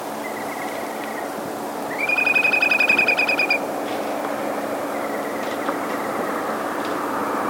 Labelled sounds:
Eurasian Whimbrel (Numenius phaeopus)
- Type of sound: call
- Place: Hujimae Higata, Aichi, Japan
- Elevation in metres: 5
- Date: 2018-05-11 10:25